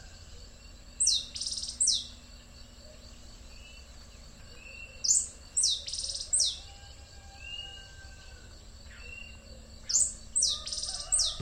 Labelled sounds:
Black-chested Sparrow (Peucaea humeralis)
- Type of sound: song